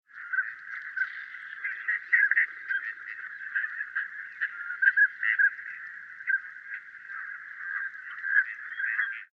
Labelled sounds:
Northern Pintail (Anas acuta)